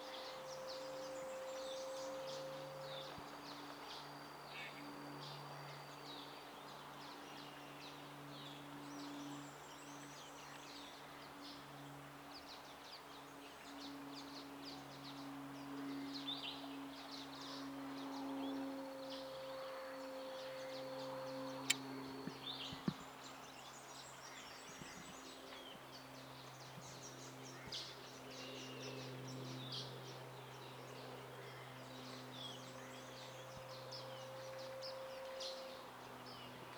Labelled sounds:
Buff-spotted Flufftail (Sarothrura elegans)
- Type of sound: call